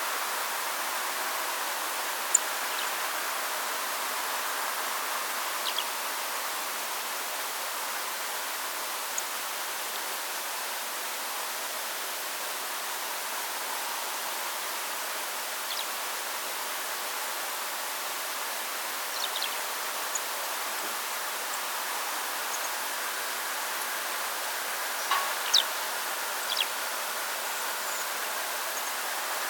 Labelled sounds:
Eurasian Skylark (Alauda arvensis)
- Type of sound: nocturnal flight call